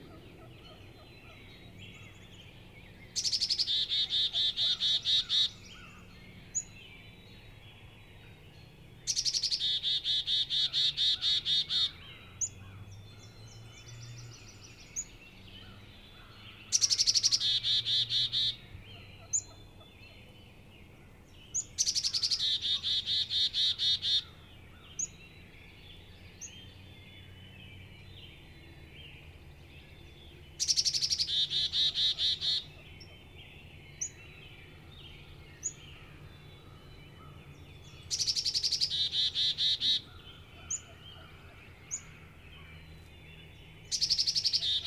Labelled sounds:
Black-capped Chickadee (Poecile atricapillus)
- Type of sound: call